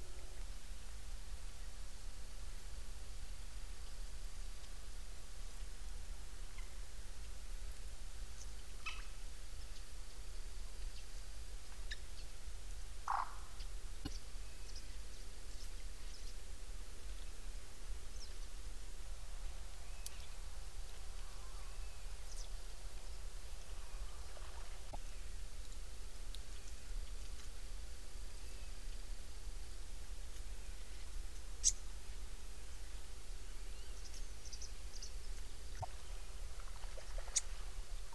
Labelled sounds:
Common Moorhen (Gallinula chloropus)
- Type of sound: call